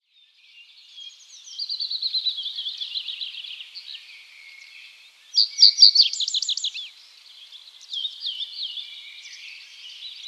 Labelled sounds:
Common Reed Bunting (Emberiza schoeniclus)
- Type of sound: song
- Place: Tammisalo, Helsinki, Uusimaa, Finland
- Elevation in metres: 0
- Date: 2020-05-08 05:50